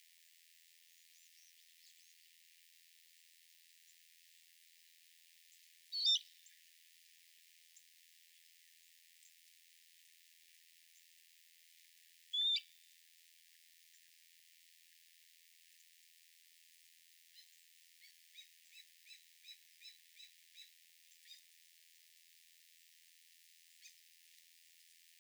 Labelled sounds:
Northern Beardless Tyrannulet (Camptostoma imberbe)
- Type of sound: call